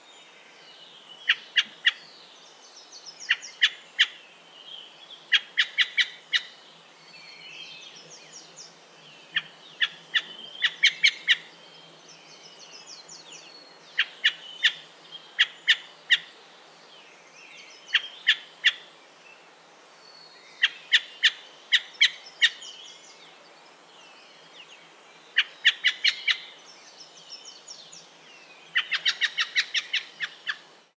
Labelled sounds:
Great Thrush (Turdus fuscater)
- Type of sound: call